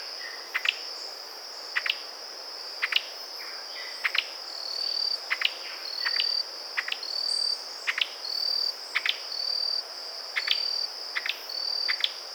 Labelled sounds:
Grey-breasted Wood Wren (Henicorhina leucophrys)
- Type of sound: call
- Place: Santa Marta, Magdalena, Colombia
- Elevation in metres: 1300
- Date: 2018-12-01 08:30